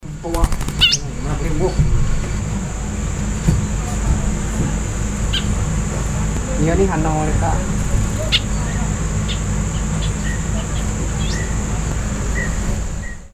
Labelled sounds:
Finsch's Bulbul (Iole finschii)
- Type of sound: call
- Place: Baloi area, Maruwai-Tuhup catchment, Central Kalimantan, Indonesia
- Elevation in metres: 50
- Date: 2006-03-24 10:30